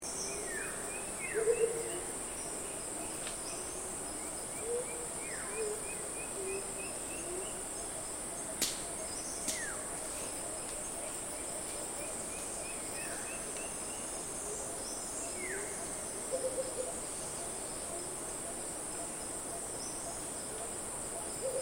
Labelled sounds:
Black-faced Coucal (Centropus melanops)
- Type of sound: song
- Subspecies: melanops
- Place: Mindanao; Zamboanga, Pasonanca Watershed Reserve, Sitio Canucutan, Philippines
- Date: 2009-12-07
- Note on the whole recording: Previously published on AVoCet as AV10889. Certainty: 100%. ID determined by: not specifically indicated; recordist normally sees birds recorded and indicates if any question. GPS: estimate from Google Earth